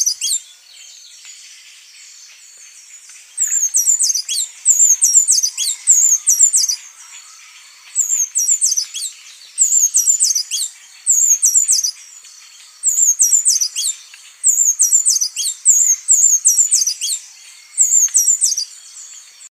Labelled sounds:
Little Hermit (Phaethornis longuemareus)
- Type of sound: lekking